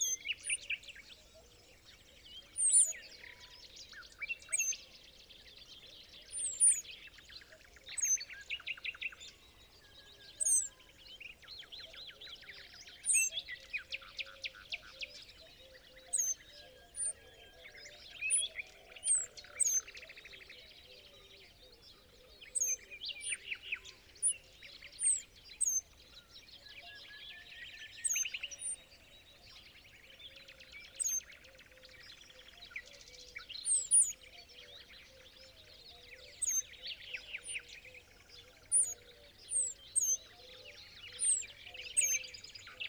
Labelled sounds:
Cirl Bunting (Emberiza cirlus)
- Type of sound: call